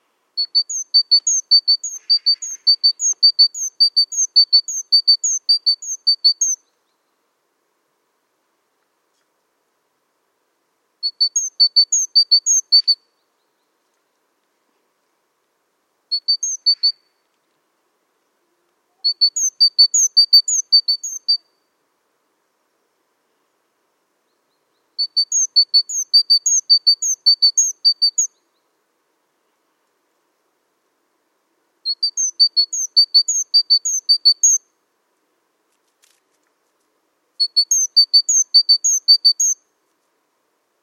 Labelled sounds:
Great Tit (Parus major)
- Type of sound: song
- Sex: male
- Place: Balsfjord kommune, Troms, Norway
- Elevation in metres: 30
- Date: 2018-04-25 06:30